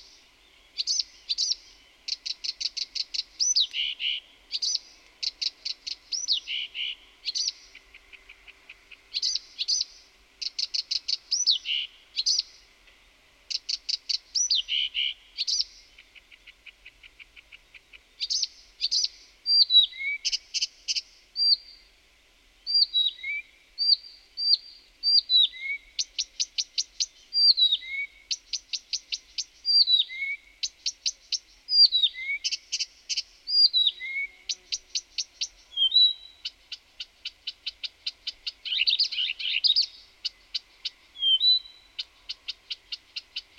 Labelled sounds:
Blyth's Reed Warbler (Acrocephalus dumetorum)
- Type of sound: song